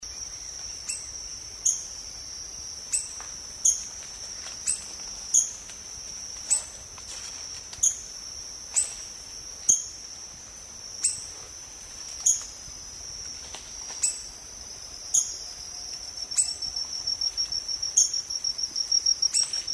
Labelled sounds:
Napo Sabrewing (Campylopterus villaviscensio)
- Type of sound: call
- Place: Sector Colibrí, Cordillera del Cóndor (Zamora Chinchipe), Ecuador
- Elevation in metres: 1400
- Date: 2012-11-15 16:30
- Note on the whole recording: El ave permaneció perchada en una rama a unos dos metros del suelo y unos cinco metros al frente mío sin alejarse ni molestarse por mi presencia, cerca de este sitio se encontraba una quebrada en donde pude capturar el único individuo de esta especie en todo el tiempo de muestreo. Es el mismo individuo de la grabación XC126753